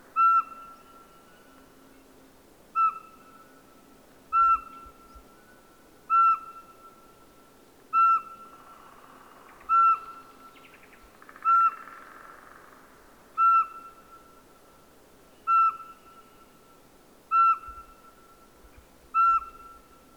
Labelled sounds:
Eurasian Pygmy Owl (Glaucidium passerinum)
- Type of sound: song